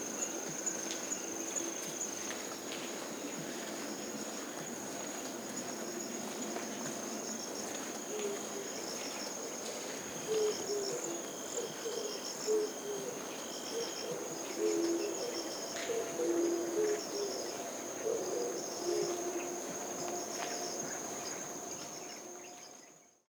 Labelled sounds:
Oriental Turtle Dove (Streptopelia orientalis)
- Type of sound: song